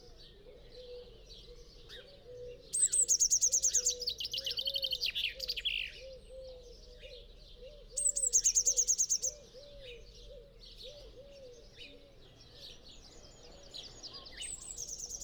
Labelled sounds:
Eurasian Blue Tit (Cyanistes caeruleus)
- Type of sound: song
- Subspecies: obscurus
- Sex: male
- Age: adult
- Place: Ryedale District (near Helperthorpe), North Yorkshire, England, United Kingdom
- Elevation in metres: 80
- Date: 2020-04-24 05:29
- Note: Blue tit song ... dpa 4060s in parabolic to MixPre3 ... not filtered ... background noise